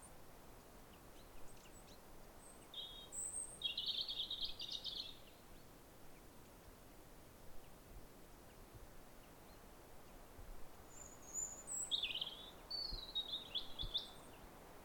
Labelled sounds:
European Robin (Erithacus rubecula)
- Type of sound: song